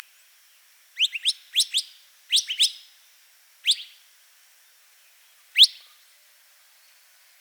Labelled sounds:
Curve-billed Thrasher (Toxostoma curvirostre)
- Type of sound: call
- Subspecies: curvirostre
- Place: Tres de Mayo, Emiliano Zapata, Morelos, Mexico
- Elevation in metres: 1500
- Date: 2020-08-22 18:00